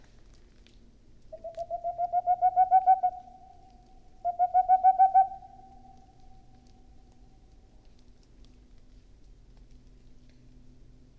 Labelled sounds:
Boreal Owl (Aegolius funereus)
- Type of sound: song
- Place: Kolartorp, Gästrikland, Sweden
- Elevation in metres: 100
- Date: 2023-03-19 00:35